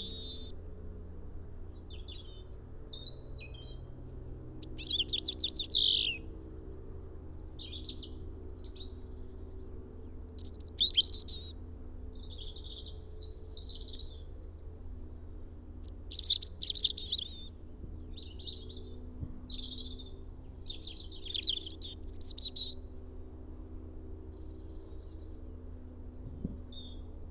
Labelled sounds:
European Robin (Erithacus rubecula)
- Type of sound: song